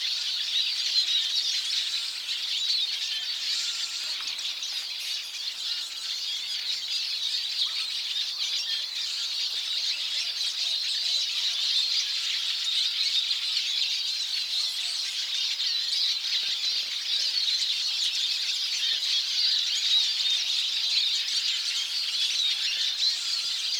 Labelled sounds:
Eurasian Siskin (Spinus spinus)